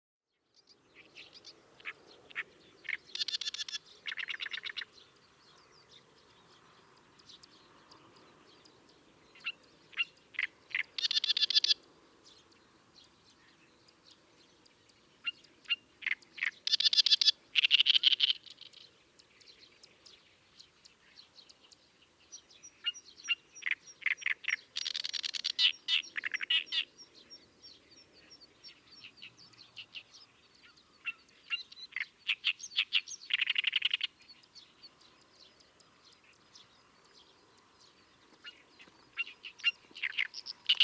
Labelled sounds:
Oriental Reed Warbler (Acrocephalus orientalis)